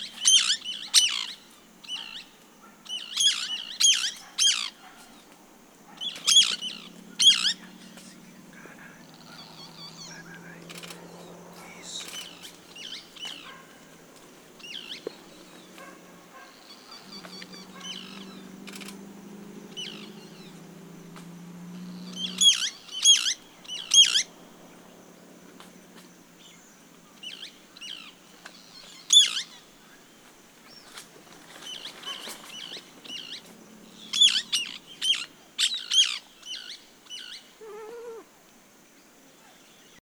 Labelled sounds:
Boat-billed Flycatcher (Megarynchus pitangua)
- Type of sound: canto/chamado